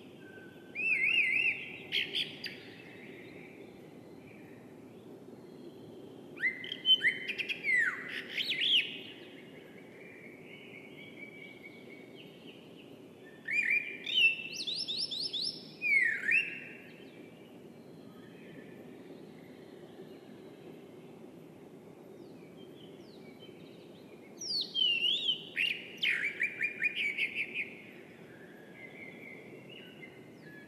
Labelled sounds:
Chinese Blackbird (Turdus mandarinus)